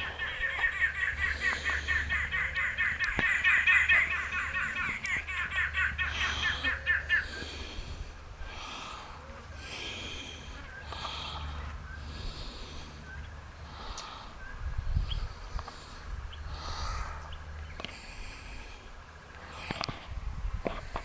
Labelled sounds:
Arrow-marked Babbler (Turdoides jardineii)
- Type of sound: call